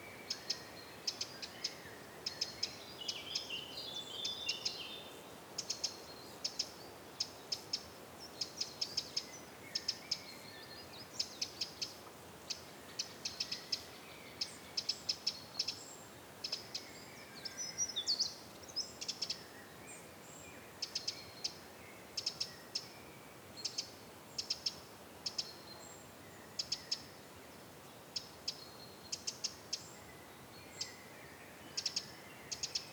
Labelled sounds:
Eurasian Wren (Troglodytes troglodytes)